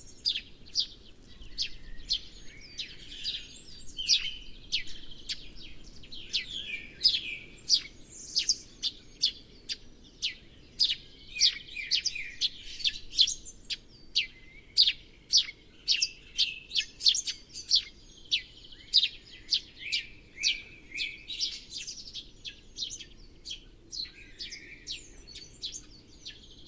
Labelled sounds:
Eurasian Tree Sparrow (Passer montanus)
- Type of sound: call